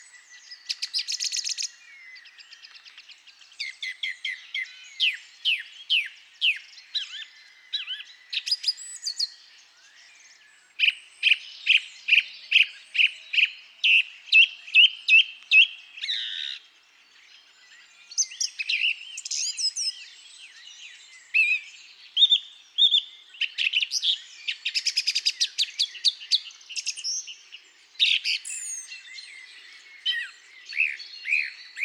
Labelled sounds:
Song Thrush (Turdus philomelos)
- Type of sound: song
- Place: Manoir de St Marc (near Jouy-en-Josas), Yvelines, Île-de-France, France
- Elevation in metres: 150
- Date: 2023-03-11 08:00